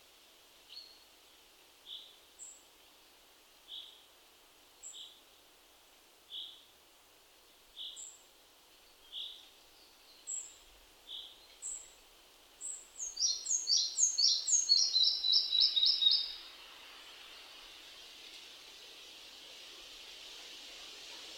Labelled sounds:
Red-breasted Flycatcher (Ficedula parva)
- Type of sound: song